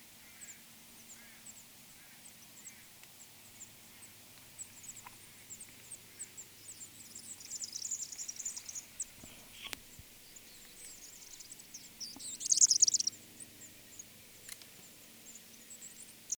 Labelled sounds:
Purple-backed Fairywren (Malurus assimilis)
- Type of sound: song